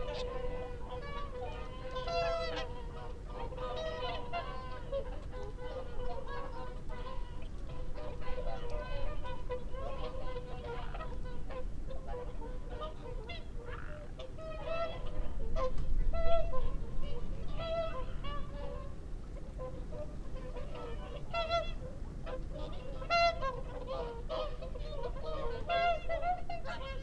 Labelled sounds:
Whooper Swan (Cygnus cygnus)